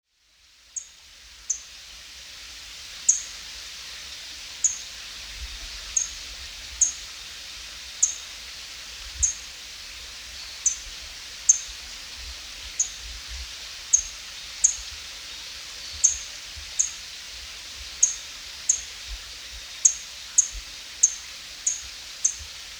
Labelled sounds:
White-headed Brushfinch (Atlapetes albiceps)
- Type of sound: call
- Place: Quebrada Limon, Lambayeque, Peru
- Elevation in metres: 400